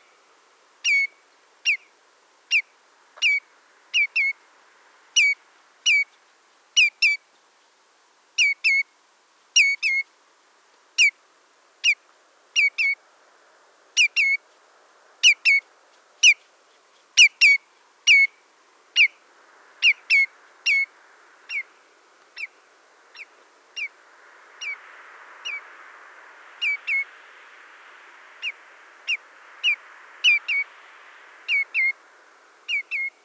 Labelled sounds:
Common Greenshank (Tringa nebularia)